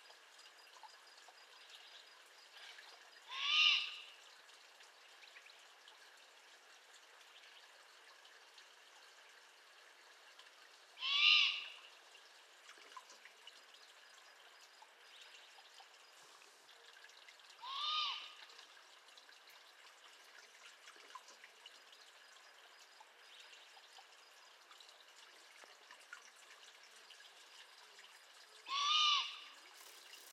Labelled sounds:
Great Horned Owl (Bubo virginianus)
- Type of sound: begging call